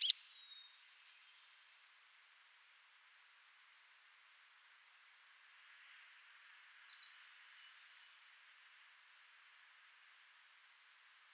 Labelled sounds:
Slate-colored Fox Sparrow (Passerella schistacea)
- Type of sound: song